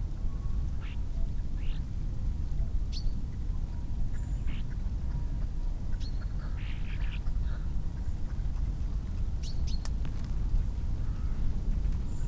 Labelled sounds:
Common Starling (Sturnus vulgaris)